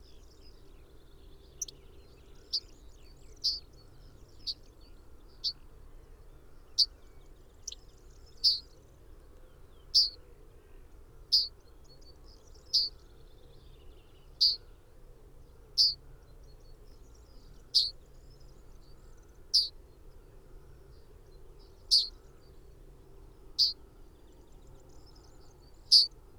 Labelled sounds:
Yellowhammer (Emberiza citrinella)
- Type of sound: call
- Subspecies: citrinella
- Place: Ryedale District (near West Lutton), North Yorkshire, England, United Kingdom
- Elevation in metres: 90
- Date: 2022-03-25 06:43